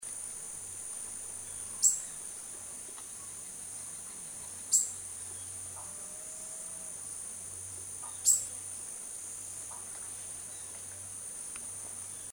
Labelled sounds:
Yellow-olive Flatbill (Tolmomyias sulphurescens)
- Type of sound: song
- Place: Finca San Jorge, Morelia/Caquetá, Colombia
- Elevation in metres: 240
- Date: 2020-09-25 14:30